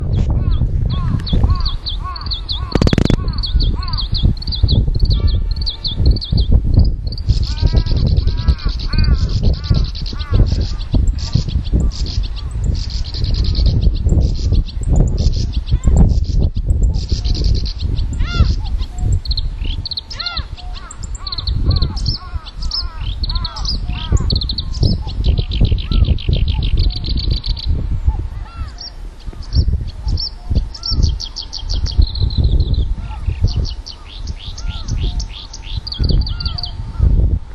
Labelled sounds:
Black-browed Reed Warbler (Acrocephalus bistrigiceps)
- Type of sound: song
- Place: Shikotan, Russian Federation
- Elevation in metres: 0
- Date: 2013-06-08 11:30